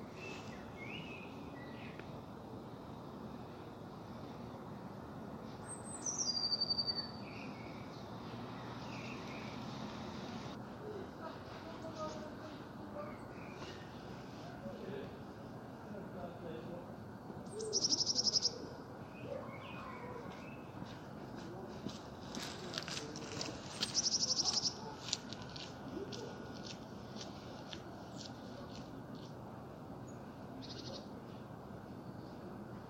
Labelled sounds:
Eurasian Blue Tit (Cyanistes caeruleus)